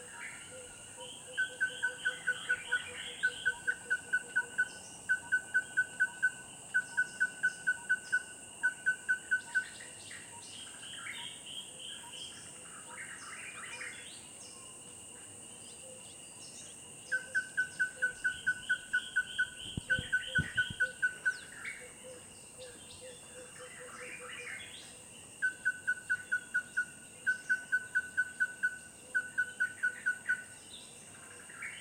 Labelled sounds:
Yellow-throated Tinkerbird (Pogoniulus subsulphureus)
- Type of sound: song